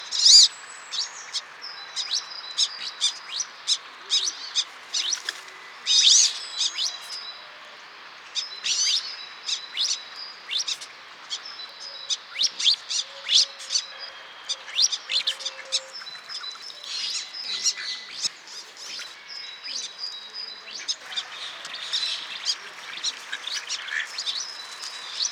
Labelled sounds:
Wood Duck (Aix sponsa)
- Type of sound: call
- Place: La Celle-les-Bordes, Yvelines, Île-de-France, France
- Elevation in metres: 130
- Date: 2020-01-25 13:00